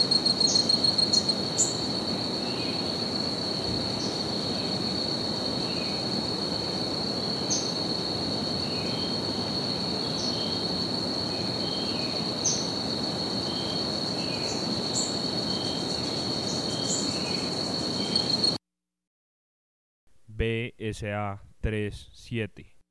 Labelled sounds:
Bronzy Inca (Coeligena coeligena)
- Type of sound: call